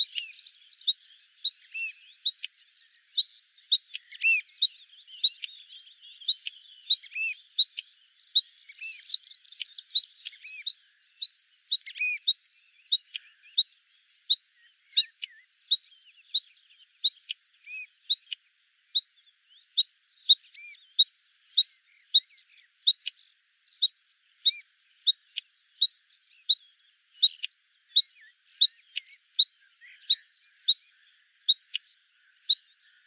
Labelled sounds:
Bluethroat (Luscinia svecica)
- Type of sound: alarm call